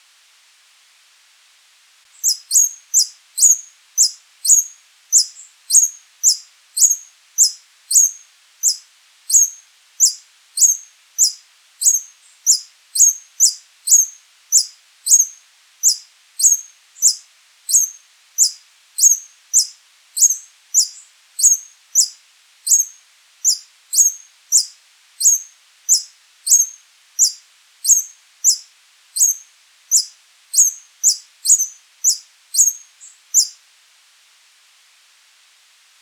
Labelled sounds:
Scale-throated Hermit (Phaethornis eurynome)
- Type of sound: song
- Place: Paranapiacaba, Santo André, São Paulo State, Brazil
- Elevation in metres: 850
- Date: 2019-04-01 09:00